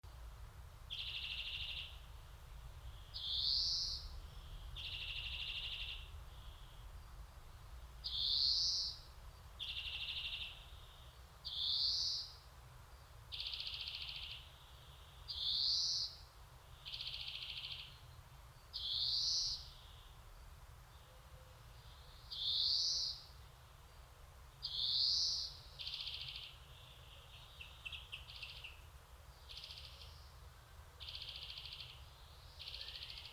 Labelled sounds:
European Greenfinch (Chloris chloris)
- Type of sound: song
- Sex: male
- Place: Córdoba, Córdoba, Andalucía, Spain
- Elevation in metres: 110
- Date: 2018-04-01